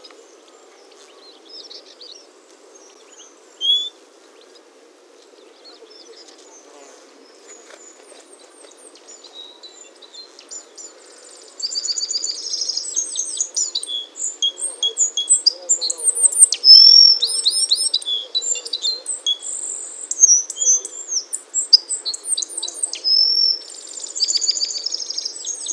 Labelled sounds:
Corsican Finch (Carduelis corsicana)